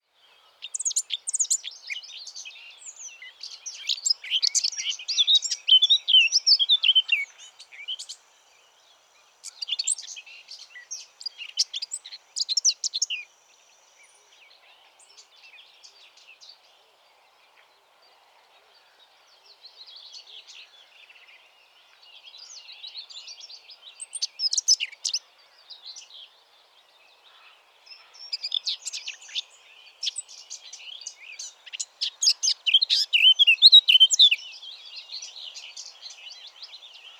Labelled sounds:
Eurasian Blackcap (Sylvia atricapilla)
- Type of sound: imitation, song, mimicry/imitation
- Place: Mainz-Bingen (near Ingelheim am Rhein), Darmstadt, Rhineland-Palatinate, Germany
- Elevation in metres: 80
- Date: 2021-04-25 10:00